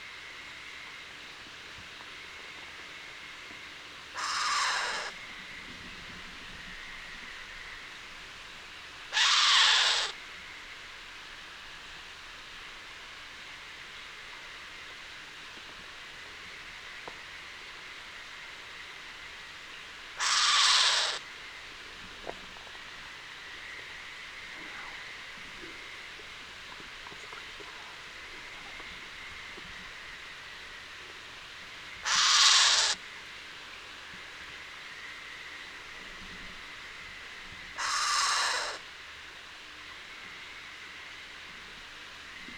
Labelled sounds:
Eastern Screech Owl (Megascops asio)
- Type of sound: call